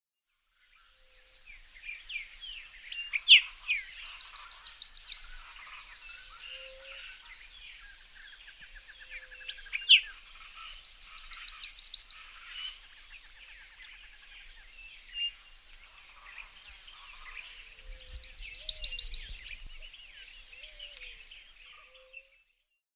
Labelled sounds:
Tropical Gnatcatcher (Polioptila plumbea)
- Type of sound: song
- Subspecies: plumbiceps
- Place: Guataparo area, Carabobo, Venezuela
- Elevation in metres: 500
- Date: 1995-04-23 08:30
- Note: ID certainty 100%. (Archiv. tape 16 side B track 33 seq. A)